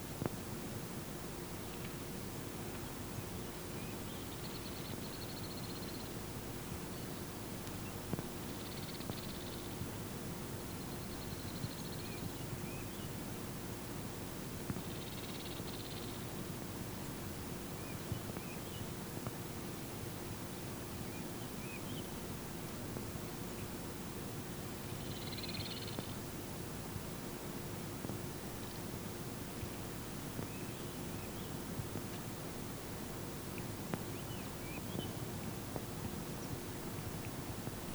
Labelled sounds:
Rusty-crowned Tit-Spinetail (Leptasthenura pileata)
- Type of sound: song